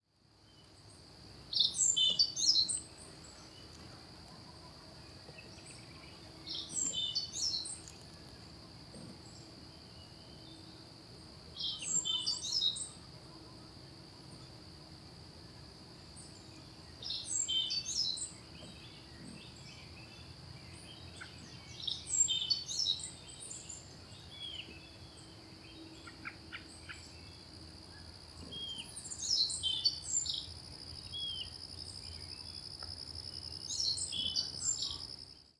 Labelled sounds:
Orange-billed Nightingale-Thrush (Catharus aurantiirostris)
- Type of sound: song
- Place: UWC Costa Rica - San Isidro, Costa Rica
- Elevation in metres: 1600
- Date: 2023-07-08 07:00